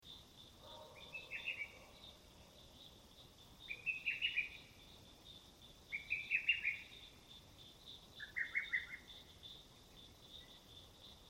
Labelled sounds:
Lesser Cuckoo (Cuculus poliocephalus)
- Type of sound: call
- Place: 20th Mile, Pedong, West Bengal, India
- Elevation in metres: 1700
- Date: 2016-06-01 05:30